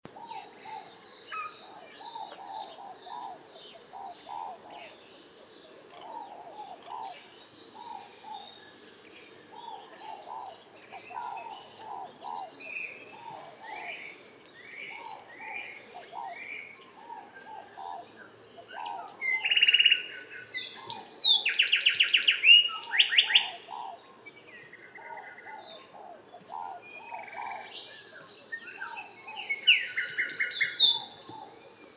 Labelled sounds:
Inca Dove (Columbina inca)
- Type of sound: call, song
- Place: Arroyo Mentidero y Rio Cuchujaqui, Sonora, Mexico
- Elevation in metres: 200
- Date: 2018-07-24 08:52
- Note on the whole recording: excited calls, two birds about 2 m apart, on a thin lower branch of an acacia tree, not moving toward each other, both with tails pointed up into the air; another bird singing regular song off to the side, approaching somewhat but not really involved; giving gravelly excited calls at times with very soft pup calls; interval shortened after 5:17, after which the birds went into actual physical conflict, dropping into the 2m shrubbery and beating on each other with their wings after 5:30, followed by more excited pups and growls after I could no longer see them; one bird then returned to the perch and regular song cont. after interval shortened at 7:34 (regular song from a 3rd well off to the side continued, too); good section of growls and pups 6:30 to 7:30; (growl song--Pieplow)